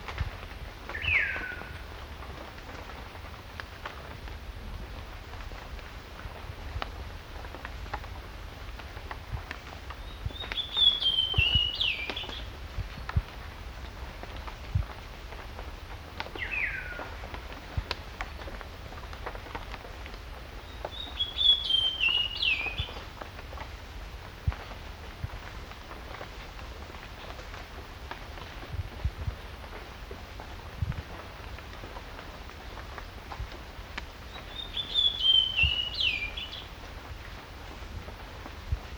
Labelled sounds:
Rufous Piha (Lipaugus unirufus)
- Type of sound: call